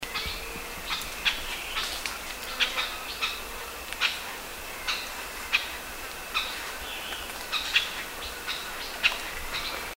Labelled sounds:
Velasquez's Woodpecker (Melanerpes santacruzi)
- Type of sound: call
- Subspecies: dubius
- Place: Tikal National Park, Peten, Guatemala
- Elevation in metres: 240
- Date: 2013-03-10 11:30
- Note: with the new split this is now Velasquez's Woodpecker